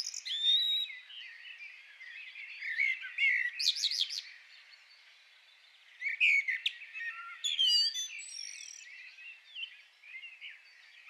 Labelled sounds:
Common Blackbird (Turdus merula)